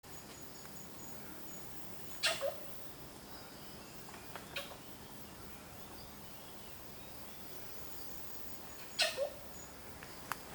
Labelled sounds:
Philippine Coucal (Centropus viridis)
- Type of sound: call, song
- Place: Puerto Galera, Oriental Mindoro, MIMAROPA, Philippines
- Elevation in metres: 340
- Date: 2016-10-10 07:00